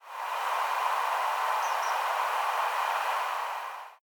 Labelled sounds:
Tree Pipit (Anthus trivialis)
- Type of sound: nocturnal flight call
- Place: Stockholm, Stockholm Municipality, Stockholms län, Sweden
- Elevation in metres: 40
- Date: 2020-05-16 01:30
- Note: Double call